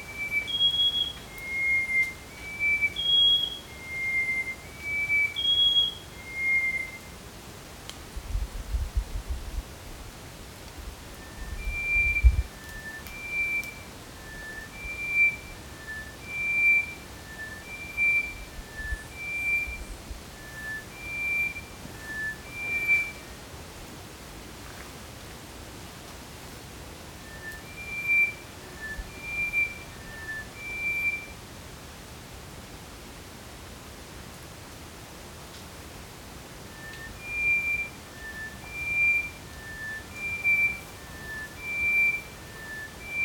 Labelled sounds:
Chestnut-breasted Wren (Cyphorhinus thoracicus)
- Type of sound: song